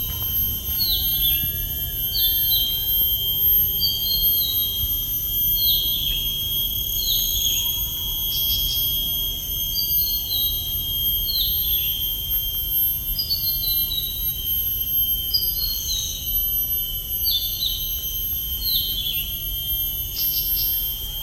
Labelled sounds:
Streaked Bulbul (Ixos malaccensis)
- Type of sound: call, song
- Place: Panti Bird Sanctuary, Johor, Malaysia
- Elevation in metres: 30
- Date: 2020-03-13 09:00